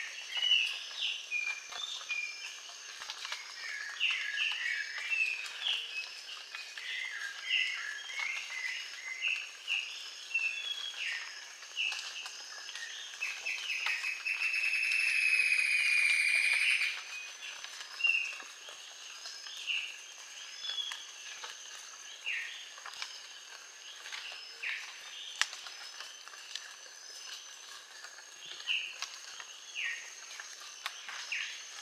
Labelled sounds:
Straight-billed Woodcreeper (Dendroplex picus)